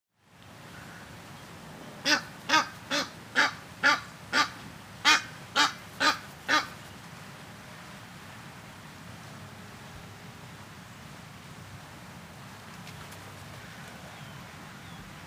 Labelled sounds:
Egyptian Goose (Alopochen aegyptiaca)
- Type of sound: call
- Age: juvenile
- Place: Crandon Park, Key Biscayne, Miami-Dade County, Florida, United States
- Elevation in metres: 0
- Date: 2016-04-23 12:56
- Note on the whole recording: adult (calls) with two small, fluffy babies (a few calls also) adult seems to be calling the babies to follow as it was moving position, all of the Egyptian Geese without babies only made hissing calls